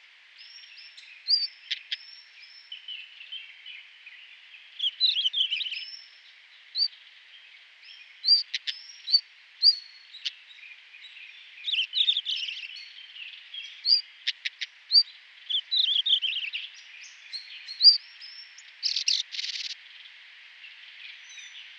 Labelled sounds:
Red-flanked Bluetail (Tarsiger cyanurus)
- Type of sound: song